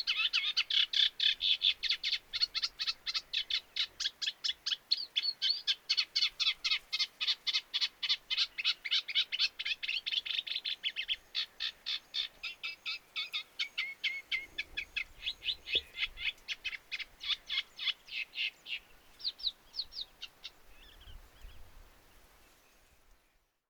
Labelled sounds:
Eurasian Reed Warbler (Acrocephalus scirpaceus)
- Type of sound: song